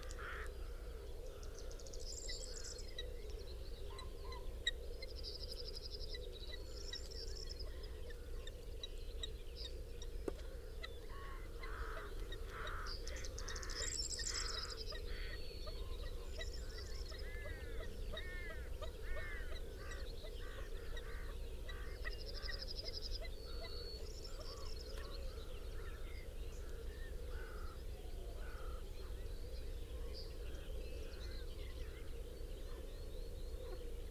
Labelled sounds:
Common Pheasant (Phasianus colchicus)
- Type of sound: call